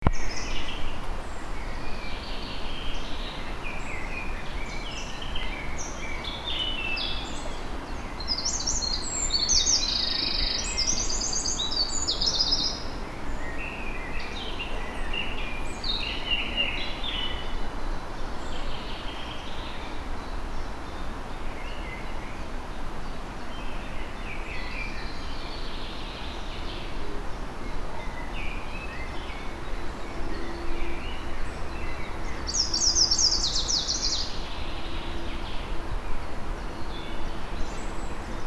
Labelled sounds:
Greenish Warbler (Phylloscopus trochiloides)
- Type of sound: aberrant, imitation, song
- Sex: male
- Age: adult
- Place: Ogród Botaniczny Uniwersytetu Marii Curie-Skłodowskiej (near Lublin), Lublin, Lubelskie, Poland
- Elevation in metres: 200
- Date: 2020-06-16 12:00
- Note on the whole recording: Male alternating between Wren's and it's own song. Could this be the same male as seen in Denmark ,Finland ,Latvia , Sweden and Netherlands in previous years? Hearing nearly perfect impression of a Wren is quite remarkable! This guy was present for around 2 weeks, he will likely remain alone and produce no offspring. Eurasian Wren was not heard anywhere near by at the time. Perhaps there is an explanation for this in that guy's DNA ? ....This is original recording unedited and uncut ... recorded on Olympus LS-P1